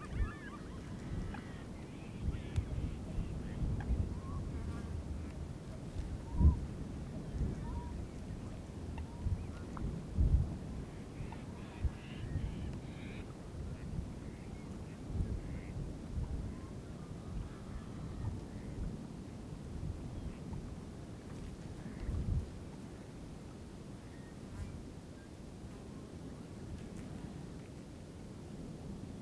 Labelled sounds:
American Coot (Fulica americana)
- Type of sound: call